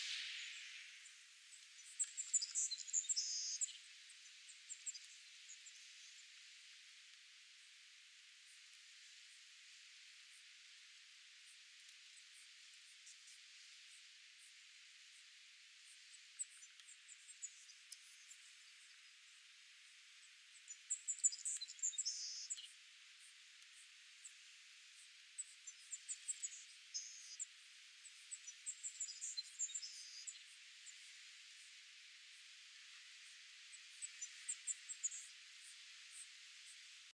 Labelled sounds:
Savannah Sparrow (Passerculus sandwichensis)